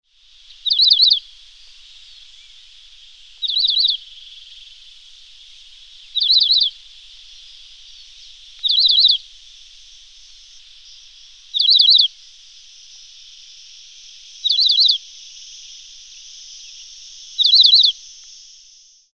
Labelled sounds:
Many-colored Chaco Finch (Saltatricula multicolor)
- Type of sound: song
- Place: San Javier, Santa Fe, Argentina
- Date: 2006-12-16